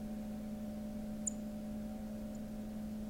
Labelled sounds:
Song Thrush (Turdus philomelos)
- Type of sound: flight call
- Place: Culemborg, Culemborg, Gelderland, Netherlands
- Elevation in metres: 0
- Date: 2018-09-28 02:19